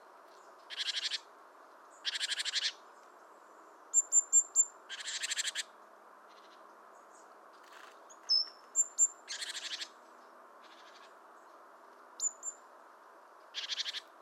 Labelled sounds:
Great Tit (Parus major)
- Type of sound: call